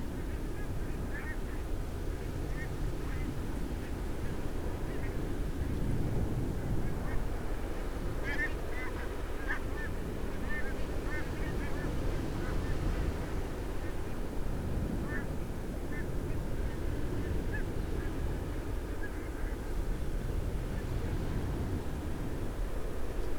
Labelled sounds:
Barnacle Goose (Branta leucopsis)
- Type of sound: flight call